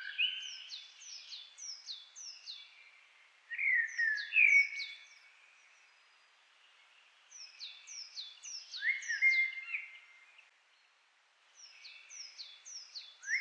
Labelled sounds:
Common Blackbird (Turdus merula)
- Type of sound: song